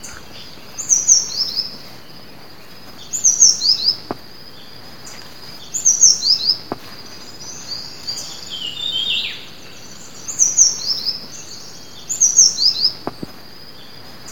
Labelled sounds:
White-winged Tanager (Piranga leucoptera)
- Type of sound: call
- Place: Puntarenas Province, Costa Rica
- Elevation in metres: 1200
- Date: 2017-12-29 10:30